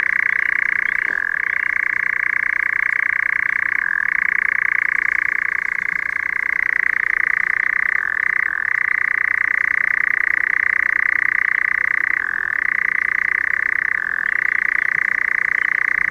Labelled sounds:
European Nightjar (Caprimulgus europaeus)
- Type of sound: song